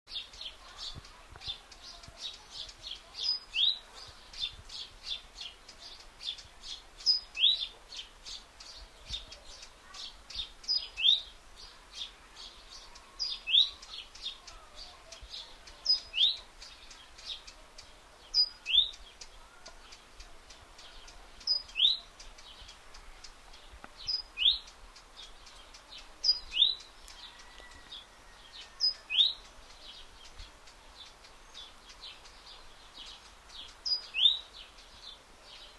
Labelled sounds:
Great Tit (Parus major)
- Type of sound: call
- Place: castaño del robledo, huelva, andalucía, Spain
- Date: 2015-06-01
- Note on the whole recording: Audio grabado en casa de mi amigo Alberto, mientras estaba sentado en una butaca conversando con su hijo. El resto de habitantes de la casa querían dormir siesta pero yo preferí quedarme en el patio preparado por si aparecía un pájaro, y el destino me regló este audio. Pequeño pueblecito con bastantes casas de tipo tradicional ubicado en plena sierra